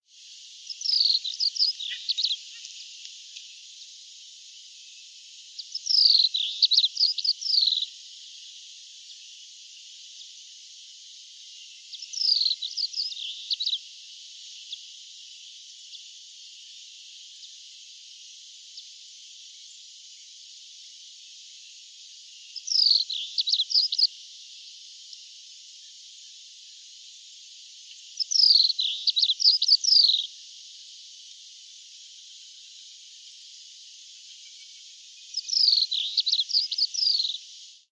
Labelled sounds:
Paramo Pipit (Anthus bogotensis)
- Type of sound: song
- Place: Junin Lake, Junín, Peru
- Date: 2008-08-01 06:15
- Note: ID certainty 70%. Based on song, this seems to be Paramo Pipit, although habitat would rather point towards Short-billed Pipit. (Archiv. tape 535 side A track 7 seq. A)